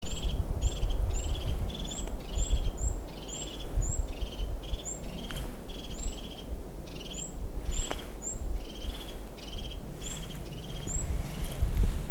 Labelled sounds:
European Crested Tit (Lophophanes cristatus)
- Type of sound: call
- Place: Isola del piano, Provincia di Pesaro e Urbino, Marche, Italy
- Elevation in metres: 650
- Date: 2017-12-03 13:30
- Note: Is it a Lophophanes cristatus?